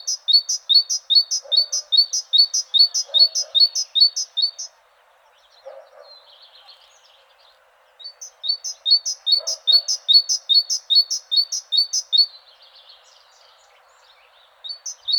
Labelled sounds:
Great Tit (Parus major)
- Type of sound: song